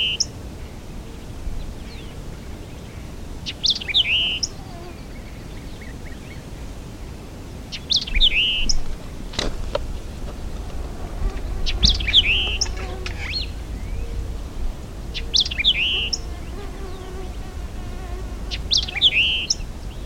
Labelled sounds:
White-eyed Vireo (Vireo griseus)
- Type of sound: song